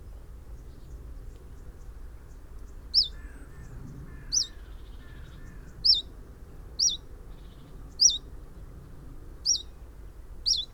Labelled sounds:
Common Chiffchaff (Phylloscopus collybita)
- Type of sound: call